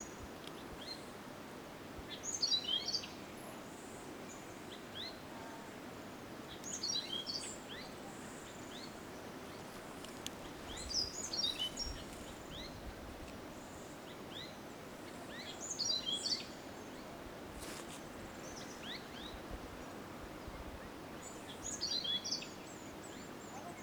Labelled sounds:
Orange-billed Nightingale-Thrush (Catharus aurantiirostris)
- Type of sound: song
- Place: Ibagué, Tolima, Colombia
- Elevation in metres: 2300
- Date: 2023-03-17 12:00